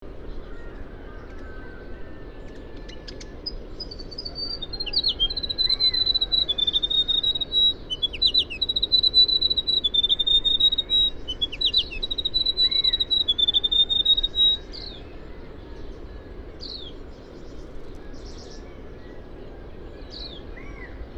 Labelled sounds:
Grey Gerygone (Gerygone igata)
- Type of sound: song
- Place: Christchurch, Christchurch City, Canterbury, New Zealand
- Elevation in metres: 0
- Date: 2013-10-20 07:00